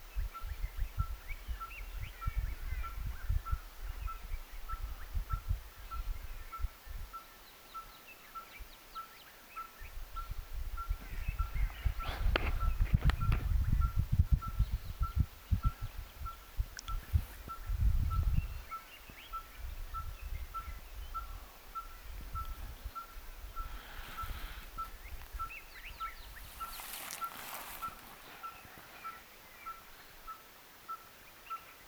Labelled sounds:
Yellow-fronted Tinkerbird (Pogoniulus chrysoconus)
- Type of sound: call